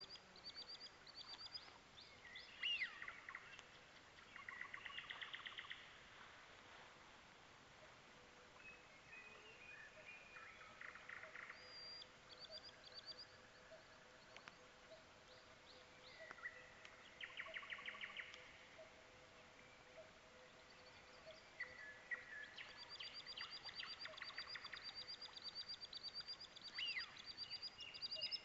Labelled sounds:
Eurasian Wigeon (Mareca penelope)
- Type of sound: call, song
- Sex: male
- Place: Medvedevskiy rayon, Mari El Republic, Russian Federation
- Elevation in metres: 70
- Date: 2013-05-19 22:00